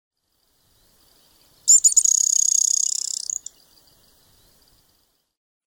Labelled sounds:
Tufted Tit-Spinetail (Leptasthenura platensis)
- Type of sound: song
- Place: Estancia El Potrero, Gualeguaychu, Entre Rios, Argentina
- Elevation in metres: 50